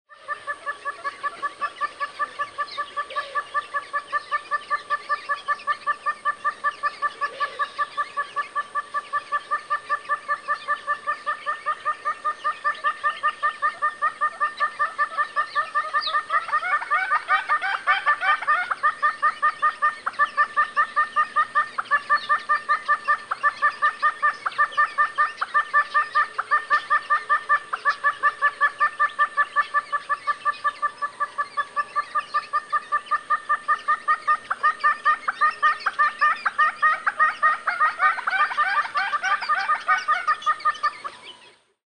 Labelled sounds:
Western Red-billed Hornbill (Tockus kempi)
- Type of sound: call
- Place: Kombo Central, West Coast Region, Gambia
- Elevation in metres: 20
- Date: 2018-06-17 08:30